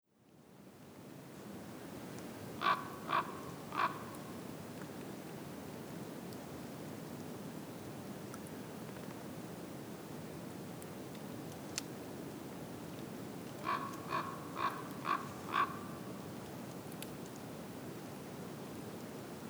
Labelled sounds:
Northern Raven (Corvus corax)
- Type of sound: call
- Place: Naturpark Stromberg-Heuchelberg, Baden-Württemberg, Germany
- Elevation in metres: 340
- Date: 2016-01-17